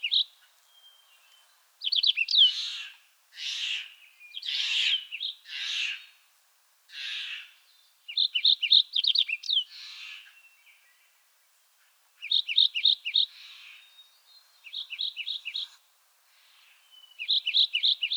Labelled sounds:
Olive Warbler (Peucedramus taeniatus)
- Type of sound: dawn song